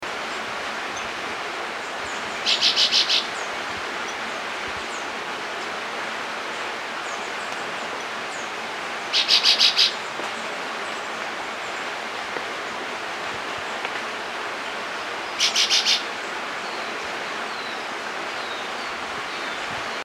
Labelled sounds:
Chestnut-bellied Euphonia (Euphonia pectoralis)
- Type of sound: song
- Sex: male
- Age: adult
- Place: São José dos Campos, São Paulo, Brazil
- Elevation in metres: 750
- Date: 2020-05-12 07:00